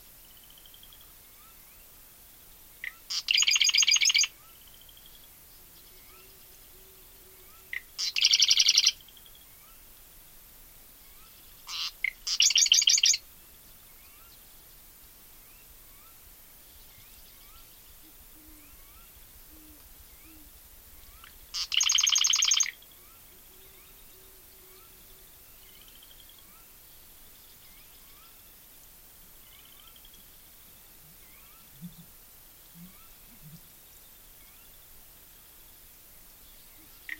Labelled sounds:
Marsh Wren (Cistothorus palustris)
- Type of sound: song